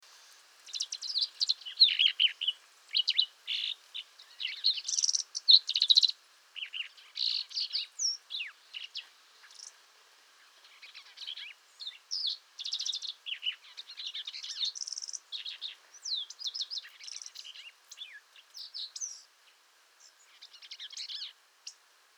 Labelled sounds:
Green-tailed Towhee (Pipilo chlorurus)
- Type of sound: song, subsong
- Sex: male
- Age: adult
- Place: San Bernardino National Wildlife Refuge, Cochise County, Arizona, United States
- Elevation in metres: 1100
- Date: 2022-09-30 12:23
- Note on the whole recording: not seen actually singing, but seen in the thicket and heard calling; song fairly low volume, especially in second half; perhaps subsong